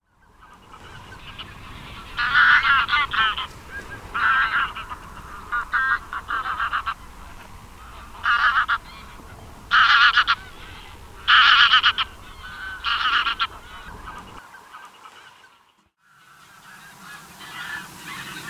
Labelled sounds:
Greylag Goose (Anser anser)
- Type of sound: flight call
- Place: Argine Agosta, Comacchio, Ferrara, Emilia-Romagna, Italy
- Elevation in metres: 0
- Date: 2015-01-06 12:00